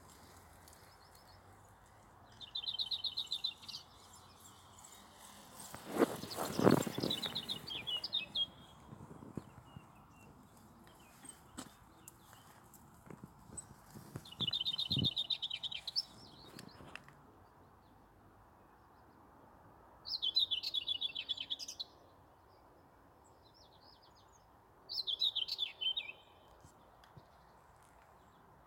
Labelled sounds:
Common Whitethroat (Curruca communis)
- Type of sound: song